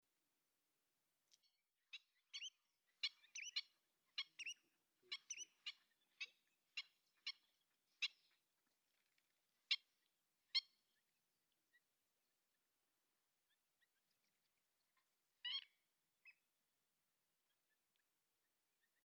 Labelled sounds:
Black-winged Stilt (Himantopus himantopus)
- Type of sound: alarm call, call
- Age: adult
- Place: Chong Ming Dong Tan NR, China
- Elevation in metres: 0
- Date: 2023-04-06 08:32